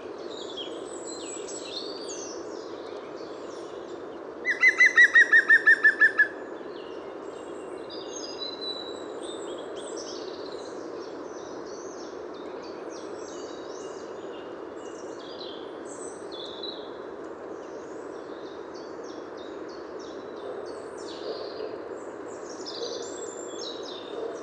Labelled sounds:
European Green Woodpecker (Picus viridis)
- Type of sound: song